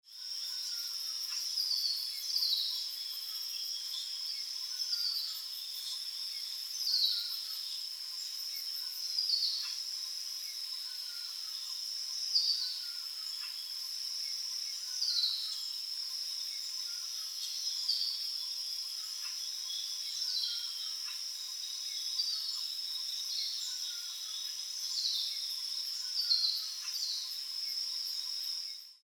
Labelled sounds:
Blue-throated Brown Sunbird (Cyanomitra cyanolaema)
- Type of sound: song
- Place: Buhoma, Bwindi Impenetrable Forest, Uganda
- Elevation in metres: 1500
- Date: 2015-03-01 10:14